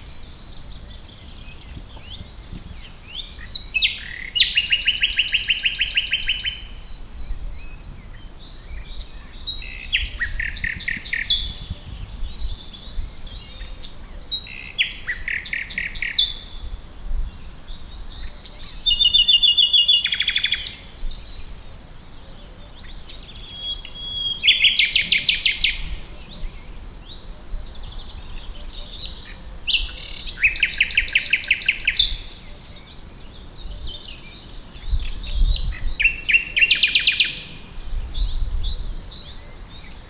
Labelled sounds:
Common Nightingale (Luscinia megarhynchos)
- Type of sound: song